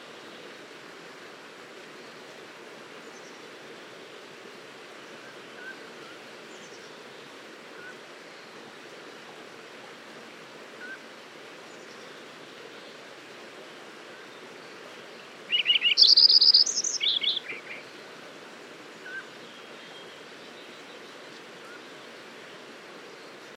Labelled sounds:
Lincoln's Sparrow (Melospiza lincolnii)
- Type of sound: song